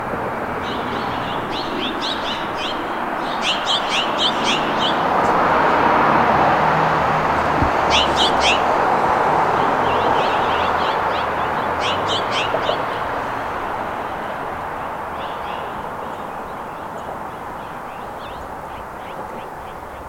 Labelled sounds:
Mexican Jay (Aphelocoma wollweberi)
- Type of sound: call
- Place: Cypress Picnic Area, Mount Lemmon, Pima County, Arizona, United States
- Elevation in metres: 1800
- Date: 2018-02-14 08:17